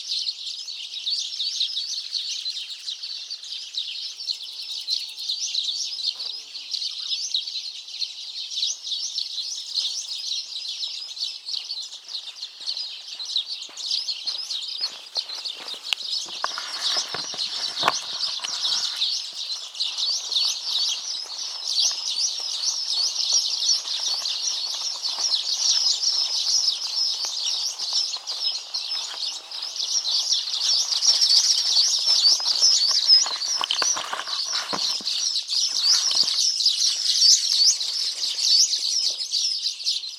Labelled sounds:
Spanish Sparrow (Passer hispaniolensis)